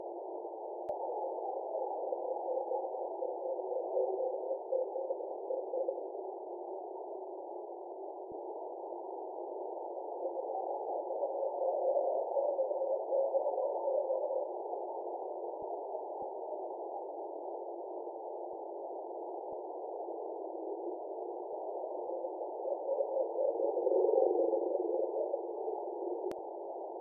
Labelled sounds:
Red Collared Dove (Streptopelia tranquebarica)
- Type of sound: song
- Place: Vientiane, Vientiane Prefecture, Laos
- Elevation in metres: 170
- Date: 2017-01-28 11:30
- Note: In the park of a temple